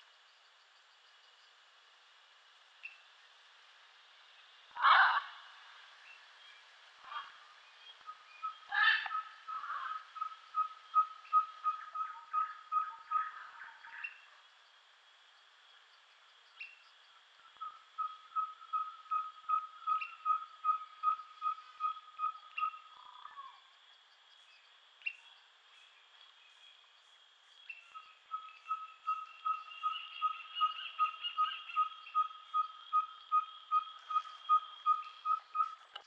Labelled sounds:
Ferruginous Pygmy Owl (Glaucidium brasilianum)
- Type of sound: song